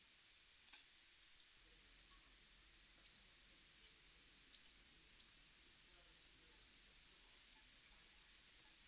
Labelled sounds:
Eastern Yellow Wagtail (Motacilla tschutschensis)
- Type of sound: call
- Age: adult
- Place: Dongtan Nature Reserve, Chongming Island, Shanghai, China
- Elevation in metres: 0
- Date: 2023-12-05 10:05